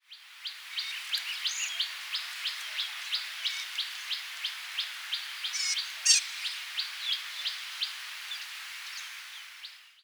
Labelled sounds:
Long-tailed Parakeet (Psittacula longicauda)
- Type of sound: flight call
- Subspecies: longicauda
- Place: Sembawang sod fields, Singapore
- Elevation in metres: 10
- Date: 2021-03-27 10:30